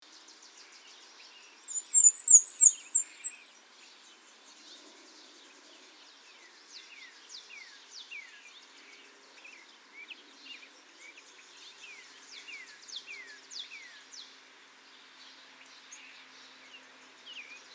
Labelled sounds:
Blackburnian Warbler (Setophaga fusca)
- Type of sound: song
- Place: Bancroft Neighborhood, Minneapolis, Hennepin County, Minnesota, United States
- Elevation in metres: 260
- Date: 2015-05-15 10:00
- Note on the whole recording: Songs from a migrant in an oak tree in back yard. Some high-pass filtering to reduce urban noise